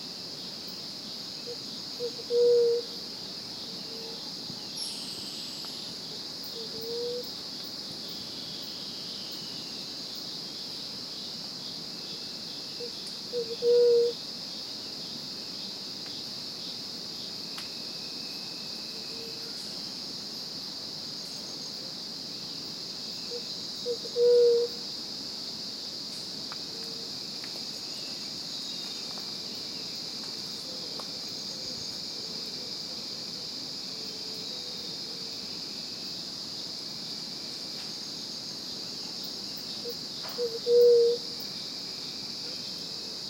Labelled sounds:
White-tipped Dove (Leptotila verreauxi)
- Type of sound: song